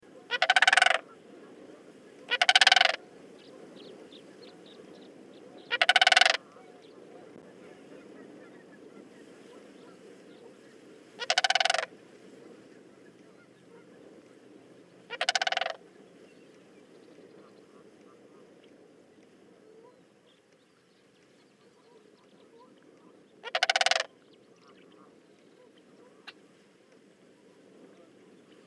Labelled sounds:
Sandhill Crane (Antigone canadensis)
- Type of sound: call
- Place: Modoc National Wildlife Refuge (near Alturas), Modoc County, California, United States
- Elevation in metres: 1300
- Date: 2015-04-20 17:01